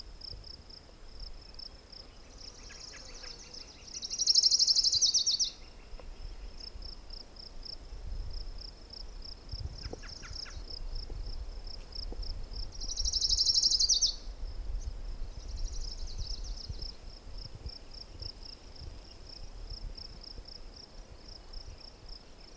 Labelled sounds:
Orange-crowned Warbler (Leiothlypis celata)
- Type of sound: song
- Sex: male
- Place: Lewis & Clark Caverns State Park, United States
- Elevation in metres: 1600
- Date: 2013-05-08 09:30
- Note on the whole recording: A few pieces of mechanical noise removed. Otherwise unaltered. Working brush in Black Cottonwoods about 5-10 feet off the ground. Feeding and singing